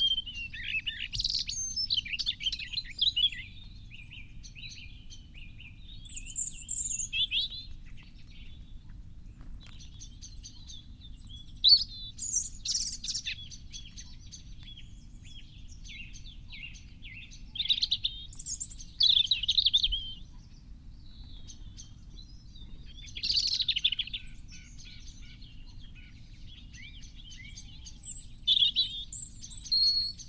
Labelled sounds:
European Robin (Erithacus rubecula)
- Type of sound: song